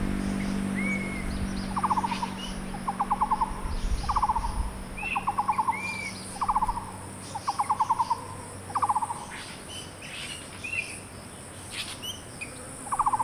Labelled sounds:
Bronzed Drongo (Dicrurus aeneus)
- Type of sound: call
- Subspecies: braunianus
- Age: adult
- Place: Taiwan, Hualien County, Taiwan Province
- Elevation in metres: 50
- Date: 2021-05-16 10:26
- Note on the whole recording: A bunch of variations including mimicking two or more types of Crested Goshawk calls (e.g. 00:13, 00:37), mimicking the laughing call of Maroon Oriole (e.g. 00:20), and with combination of its original calls. I only got sight of one individual, and there maybe either another individual nearby. Probably the 1400-1600 Hz long whistle heard at 00:00, 00:05, 00:23, 00:35... belongs to this other individual, or even another species. The Bronzed Drongo I got a view at is continuously calling, giving the majority of the sounds heard in this record, and at the same time mostly in a bowing posture with both wings fluttering, and at times scoops into the interior of the forest and then return to the original branch near the edge of the forest along the road. Seems as if it's either sending alarm at something, or is trying to win a potential mate's heart